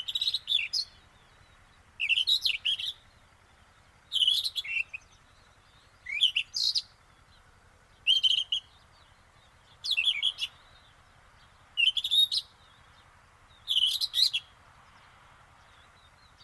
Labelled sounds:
Rufous-tailed Scrub Robin (Cercotrichas galactotes)
- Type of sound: song